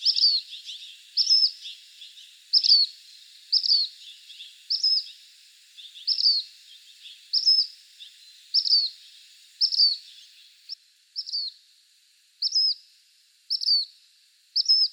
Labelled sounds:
Black Phoebe (Sayornis nigricans)
- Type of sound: dawn song